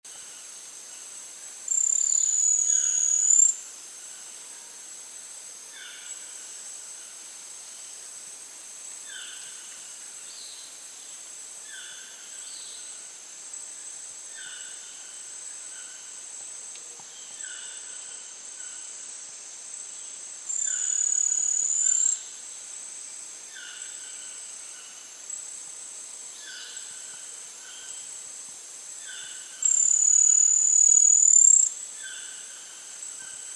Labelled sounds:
Golden-crowned Spadebill (Platyrinchus coronatus)
- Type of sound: song
- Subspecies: superciliaris
- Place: Cerro Pirre (middle), Panama
- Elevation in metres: 600
- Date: 2016-12-13